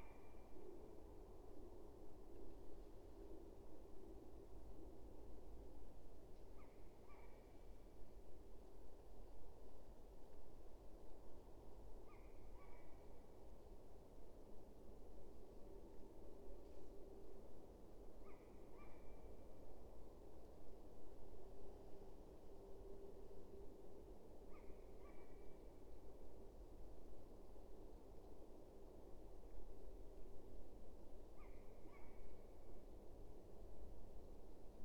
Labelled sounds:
Great Grey Owl (Strix nebulosa)